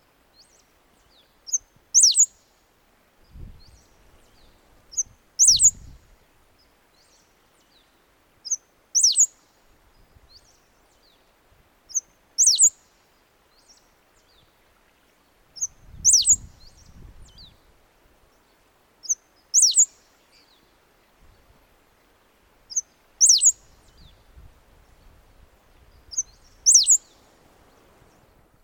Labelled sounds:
Serra Finch (Embernagra longicauda)
- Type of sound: song